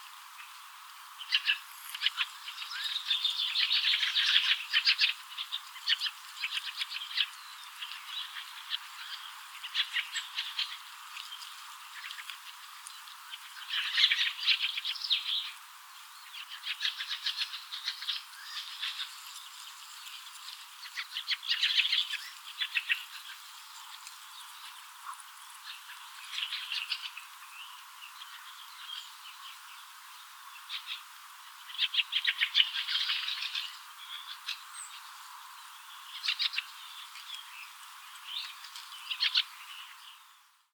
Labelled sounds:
Fieldfare (Turdus pilaris)
- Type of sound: call